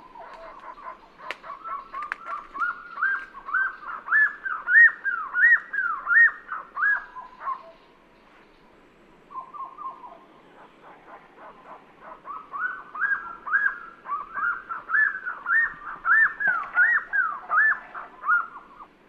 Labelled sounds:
Brown Mesite (Mesitornis unicolor)
- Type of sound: song